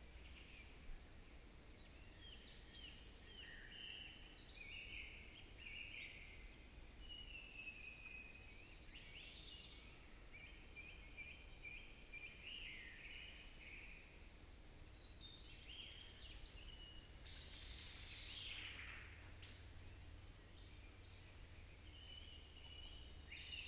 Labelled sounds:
Common Blackbird (Turdus merula)
- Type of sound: evening alarm